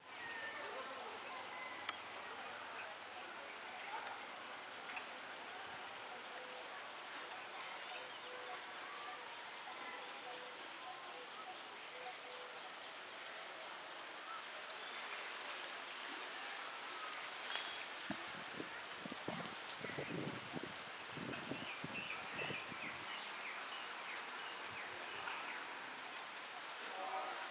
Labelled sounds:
Pale-billed Flowerpecker (Dicaeum erythrorhynchos)
- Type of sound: call
- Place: Bolpur, Birbhum, West Bengal, India
- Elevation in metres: 60
- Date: 2016-05-07 07:12
- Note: Modified by Audacity